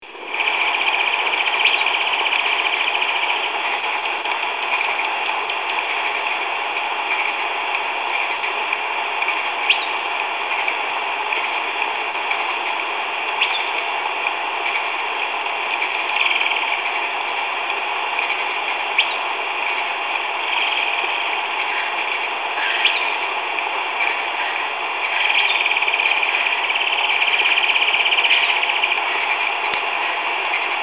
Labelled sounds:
Long-tailed Sibia (Heterophasia picaoides)
- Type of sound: call
- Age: adult
- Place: Putao Township (near Awardan), Putao, Kachin, Myanmar
- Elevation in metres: 900
- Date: 2011-01-28 17:00